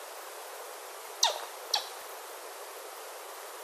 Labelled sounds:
Boreal Owl (Aegolius funereus)
- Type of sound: call
- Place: Sainte-Engrâce, Pyrénées-Atlantiques, Aquitaine, France
- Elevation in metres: 1200
- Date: 2014-03-09 20:30